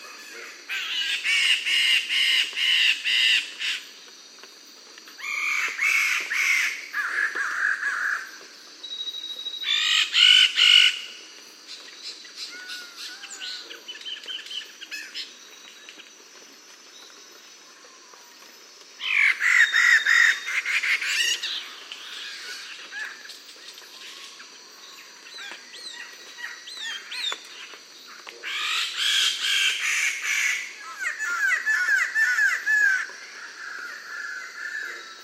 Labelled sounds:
Standardwing (Semioptera wallacii)
- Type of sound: song
- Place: Foli, Halmahera, Indonesia
- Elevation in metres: 120
- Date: 2017-07-07 06:30